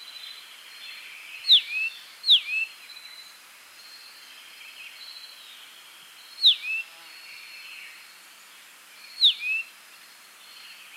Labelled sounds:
Sombre Hummingbird (Eupetomena cirrochloris)
- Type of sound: dawn song